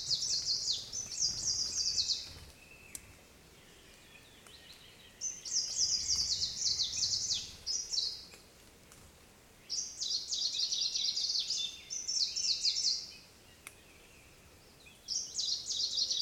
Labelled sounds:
Greenish Warbler (Phylloscopus trochiloides)
- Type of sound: song